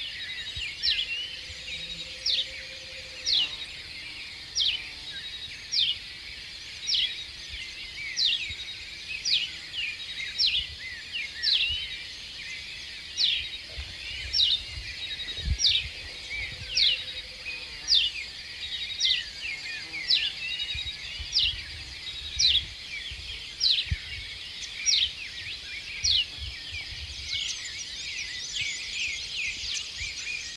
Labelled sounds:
Chivi Vireo (Vireo chivi)
- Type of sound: song